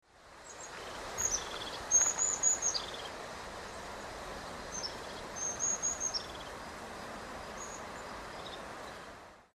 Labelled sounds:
European Crested Tit (Lophophanes cristatus)
- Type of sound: song
- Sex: male
- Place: Parque do Bom Jesus (near Braga), Braga, Braga, Portugal
- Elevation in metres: 400
- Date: 2020-05-26 8:19
- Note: wind sound